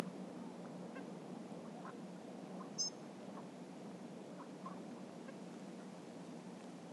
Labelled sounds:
Spotted Flycatcher (Muscicapa striata)
- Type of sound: nocturnal flight call
- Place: Carne, Wexford, County Wexford, Ireland
- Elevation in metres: 0
- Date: 2022-08-11 02:00